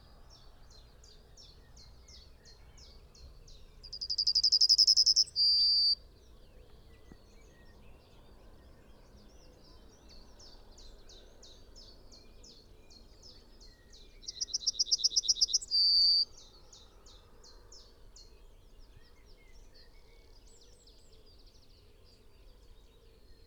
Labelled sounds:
Yellowhammer (Emberiza citrinella)
- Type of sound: song